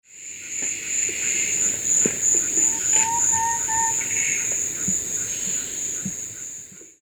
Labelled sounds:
Thrush-like Antpitta (Myrmothera campanisona)
- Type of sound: song
- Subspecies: signata
- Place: Orellana: Laguna Añangu ('Napo Wildlife Center'), s-bank Río Napo, Ecuador
- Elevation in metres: 230
- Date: 1995-07-15 12:30